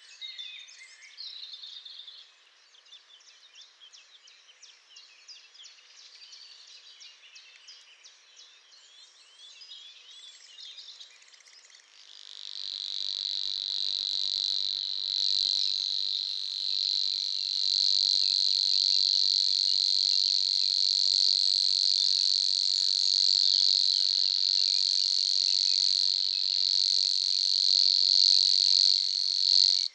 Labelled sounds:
Savi's Warbler (Locustella luscinioides)